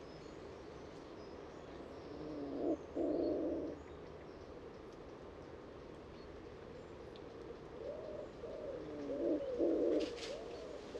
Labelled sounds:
Common Wood Pigeon (Columba palumbus)
- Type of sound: song